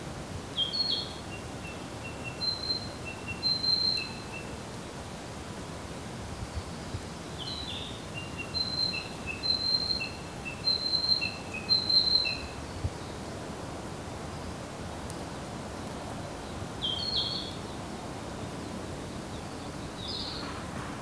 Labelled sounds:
Narcissus Flycatcher (Ficedula narcissina)
- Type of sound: song
- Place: Kyōto-shi, Kyōto-fu, Japan
- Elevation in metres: 200
- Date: 2018-04-28 12:50